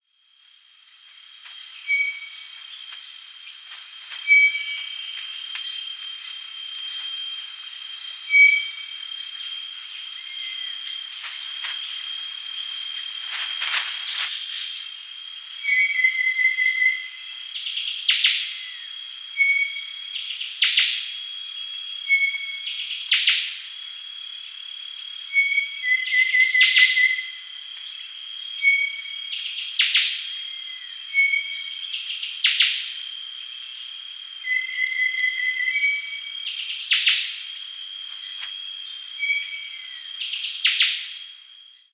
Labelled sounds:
Maroon-breasted Philentoma (Philentoma velata)
- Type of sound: call, song
- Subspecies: velata
- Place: Mersing (near Kahang), Johor, Malaysia
- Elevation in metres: 260
- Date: 2017-08-19 14:00